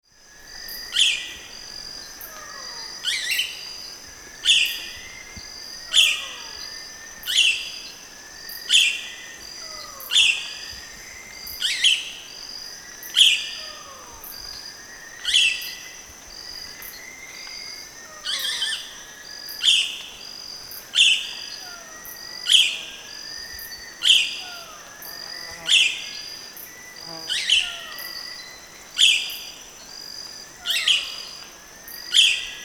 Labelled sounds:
Boat-billed Flycatcher (Megarynchus pitangua)
- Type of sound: Song
- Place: Mana, piste ONF Dégrad Florian, French Guiana
- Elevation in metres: 20
- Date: 2010-09-03